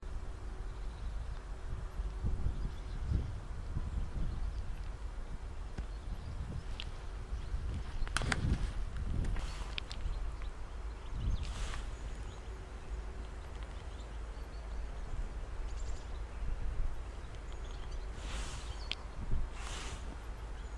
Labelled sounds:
European Goldfinch (Carduelis carduelis)
- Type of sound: alarm call, call, flight call
- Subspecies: carduelis
- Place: Gmina Kęty (near Kęty), Powiat oświęcimski, Małopolskie, Poland
- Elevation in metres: 280
- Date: 2022-01-04 11:40